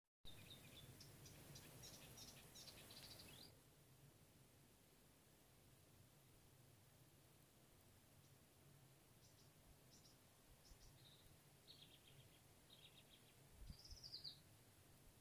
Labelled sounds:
Marsh Warbler (Acrocephalus palustris)
- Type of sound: song
- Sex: male
- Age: adult
- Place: Heda sluss, Ljungsbro, Linköping Municipality, Östergötlands län, Sweden
- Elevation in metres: 70
- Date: 2021-06-29 00:55